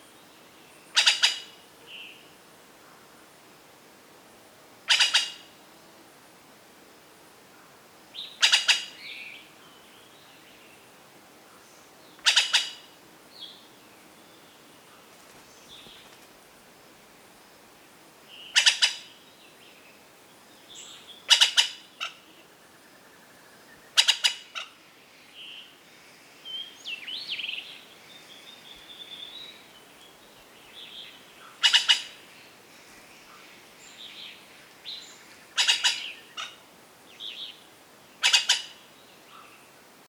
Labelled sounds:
White-tailed Jay (Cyanocorax mystacalis)
- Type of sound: call